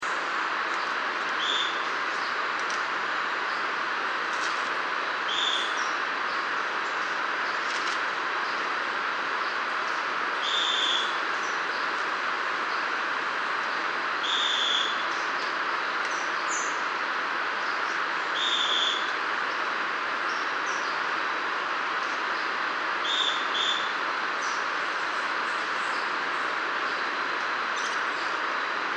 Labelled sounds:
Scale-crested Pygmy Tyrant (Lophotriccus pileatus)
- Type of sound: song
- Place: Cock-of-the-Rock Lodge, San Pedro, Pilcopata Road, Dpto. Cusco, Peru
- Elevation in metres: 1400
- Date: 2018-05-23 16:46